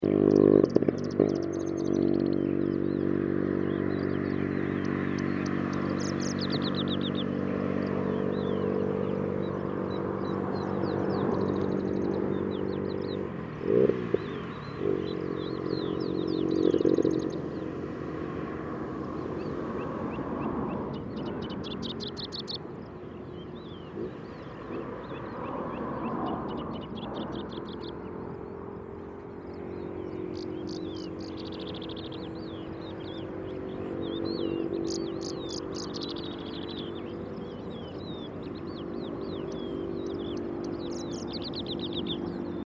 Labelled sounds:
Singing Bush Lark (Mirafra cantillans)
- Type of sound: song
- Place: Al Saad Lake - SE side, Saudi Arabia
- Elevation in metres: 170
- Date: 2022-08-19 15:00